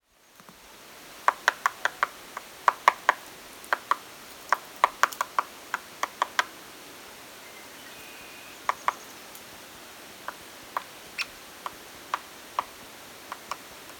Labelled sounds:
Ladder-backed Woodpecker (Dryobates scalaris)
- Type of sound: call, drumming
- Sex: male
- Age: adult
- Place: Patagonia Lake SP, Santa Cruz Co., Arizona, United States
- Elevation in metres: 1200
- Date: 2021-01-15 9:02
- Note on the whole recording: Male making a nest cavity